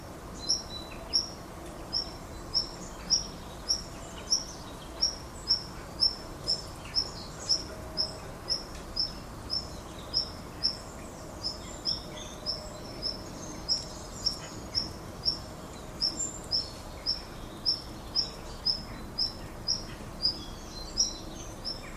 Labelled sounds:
Black Redstart (Phoenicurus ochruros)
- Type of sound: call
- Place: Pléhédel, Côtes-d'Armor, Bretagne, France
- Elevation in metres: 90
- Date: 2022-10-27 09:00